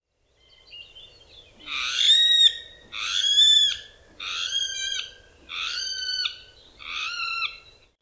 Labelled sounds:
Water Rail (Rallus aquaticus)
- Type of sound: call
- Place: Skärjavan, Rönnholm, Nordmaling Municipality, Västerbottens län, Sweden
- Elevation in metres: 10
- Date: 2020-05-05 05:00